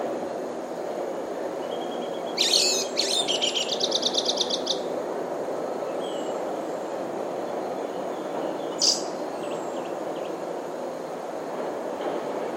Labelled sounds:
Indian Blackbird (Turdus simillimus)
- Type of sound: song
- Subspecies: nigropileus
- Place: Valvan Dam, Lonavala, India
- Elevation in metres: 600
- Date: 2011-04-07 19:13